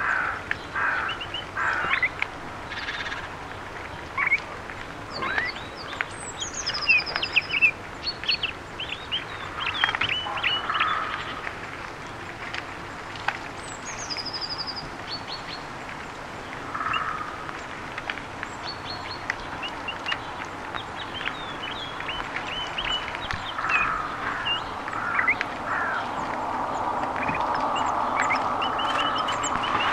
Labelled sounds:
Pine Grosbeak (Pinicola enucleator)